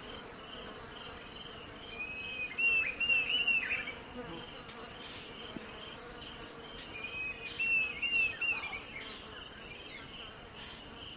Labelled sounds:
Diederik Cuckoo (Chrysococcyx caprius)
- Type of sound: song